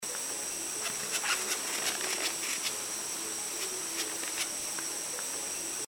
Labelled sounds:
Black-crowned Tityra (Tityra inquisitor)
- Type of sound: call
- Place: Finca San Jorge, Morelia/Caquetá, Colombia
- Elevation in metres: 240
- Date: 2021-01-31 11:00